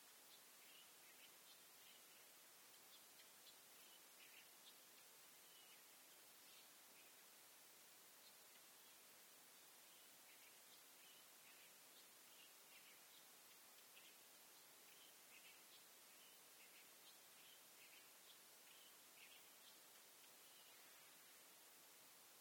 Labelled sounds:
Anteater Chat (Myrmecocichla aethiops)
- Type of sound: song